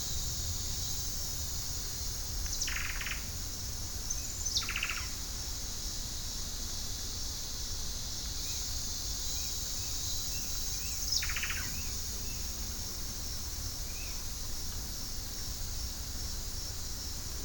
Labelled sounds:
Bay Wren (Cantorchilus nigricapillus)
- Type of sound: song